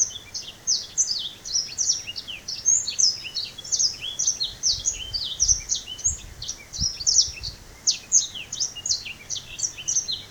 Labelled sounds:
White-rumped Seedeater (Crithagra leucopygia)